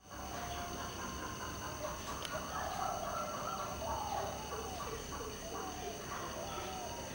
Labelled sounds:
Sri Lanka Grey Hornbill (Ocyceros gingalensis)
- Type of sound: call
- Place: Kegalle, Kegalle, Sabaragamuwa Province, Sri Lanka
- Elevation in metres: 180
- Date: 2016-02-22 07:20
- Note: Recording wasn't filtered or shortened